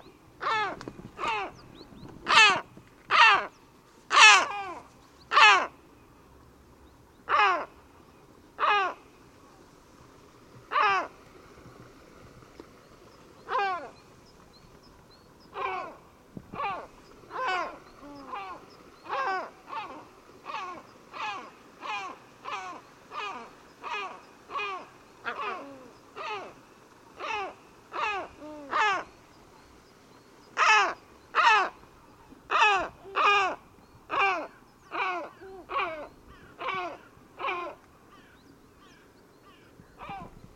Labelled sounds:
Great Black-backed Gull (Larus marinus)
- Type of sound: flight call